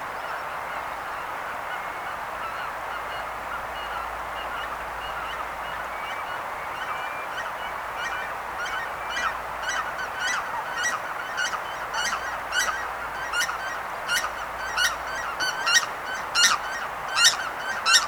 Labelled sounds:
Lesser White-fronted Goose (Anser erythropus)